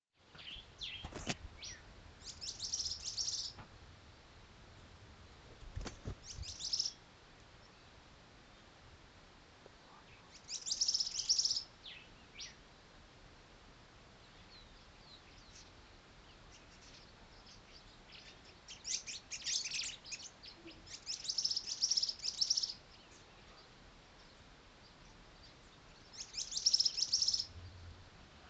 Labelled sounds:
Sharp-billed Canastero (Asthenes pyrrholeuca)
- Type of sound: song
- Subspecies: sordida
- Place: Lago Moreno, San Carlos de Bariloche, Bariloche, Río Negro, Argentina
- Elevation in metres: 782
- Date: 2015-12-05 15:30
- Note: At distributional limit (actually, ecoregional limit). A pair installed on house backyards for breeding (my house and surrounding ones). Not seen or heard before at this particular site in 15 years. There's much gallery forest and matorral near houses. The most ecologically similar species that is regularly present (breeding visitor) in the area is Leptasthenura aegithaloides